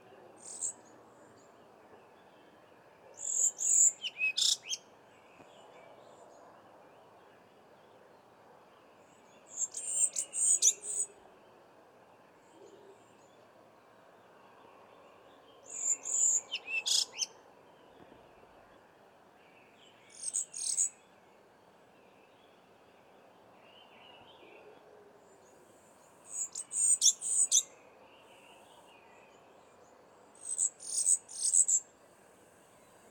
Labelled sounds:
Fiscal Flycatcher (Melaenornis silens)
- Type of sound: dawn song